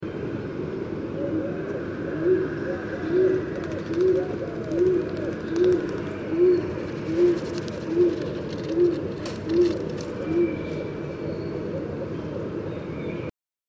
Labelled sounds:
Stock Dove (Columba oenas)
- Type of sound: song, tourterelle turque
- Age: adult
- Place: Villeurbanne, Rhône, Auvergne-Rhône-Alpes, France
- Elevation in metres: 170
- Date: 2020-03-22 07:30